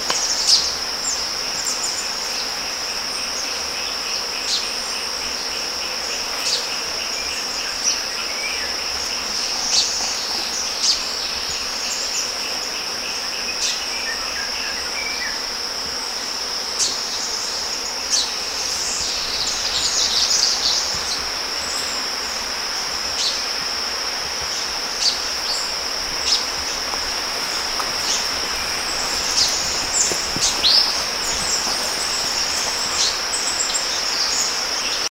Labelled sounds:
Cameroon Sunbird (Cyanomitra oritis)
- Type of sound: call